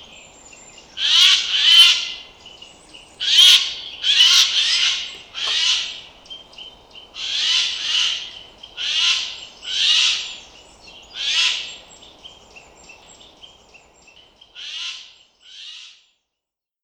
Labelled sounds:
Eurasian Jay (Garrulus glandarius)
- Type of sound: alarm call